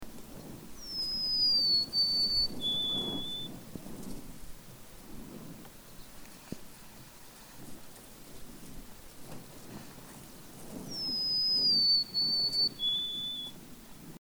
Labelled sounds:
Golden-crowned Sparrow (Zonotrichia atricapilla)
- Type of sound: song
- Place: Ugolnye Kopi, Anadyrskiy rayon, Chukotskiy, Russian Federation
- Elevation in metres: 20
- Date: 2020-06-19 07:00